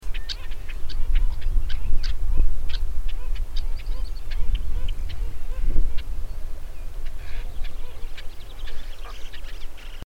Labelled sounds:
Wilson's Phalarope (Phalaropus tricolor)
- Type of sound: call
- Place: 3 km south of Fishing Lake, SK, Canada
- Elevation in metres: 3
- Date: 2013-06-22 16:54